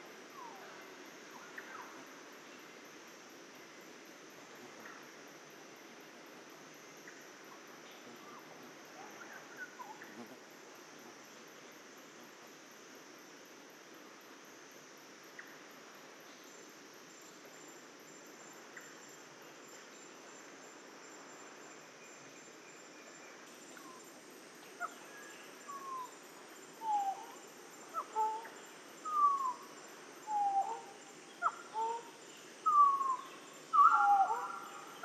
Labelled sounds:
New Guinea Friarbird (Philemon novaeguineae)
- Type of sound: song